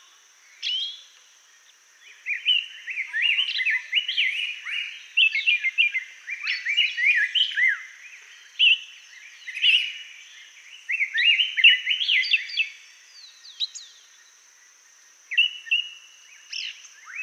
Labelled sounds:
Yellow Grosbeak (Pheucticus chrysopeplus)
- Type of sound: song